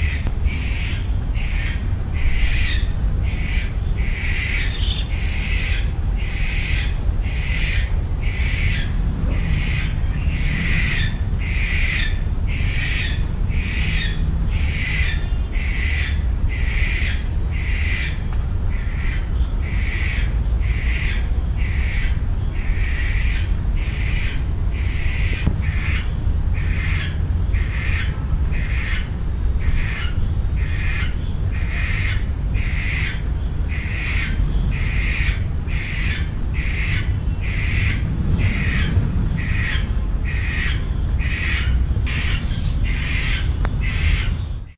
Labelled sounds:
Eastern Barn Owl (Tyto javanica)